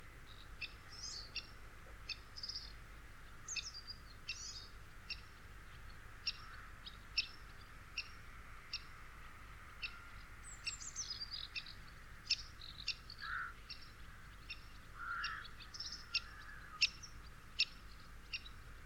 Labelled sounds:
Great Spotted Woodpecker (Dendrocopos major)
- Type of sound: call
- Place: Arrondissement d'Orléans (near Chécy), Loiret, Centre-Val de Loire, France
- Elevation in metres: 110
- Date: 2023-08-14 09:30